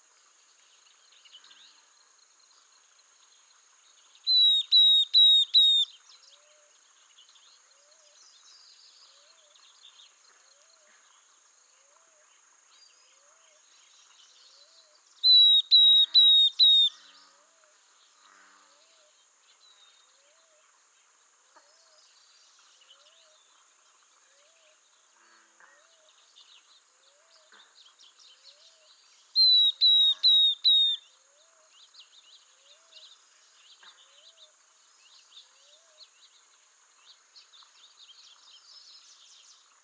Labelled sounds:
Northern Beardless Tyrannulet (Camptostoma imberbe)